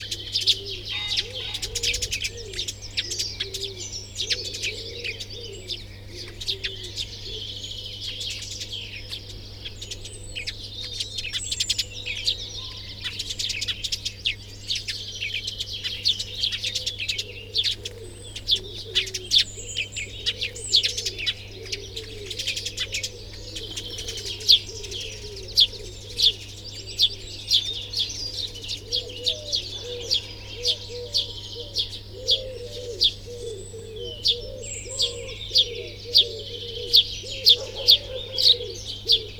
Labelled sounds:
Eurasian Tree Sparrow (Passer montanus)
- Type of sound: call
- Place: Ryedale District (near Helperthorpe), North Yorkshire, England, United Kingdom
- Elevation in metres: 80
- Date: 2017-05-23 05:22